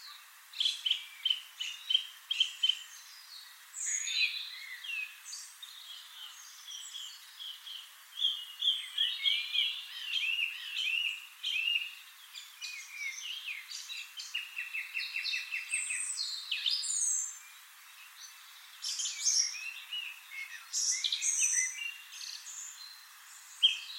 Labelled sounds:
Song Thrush (Turdus philomelos)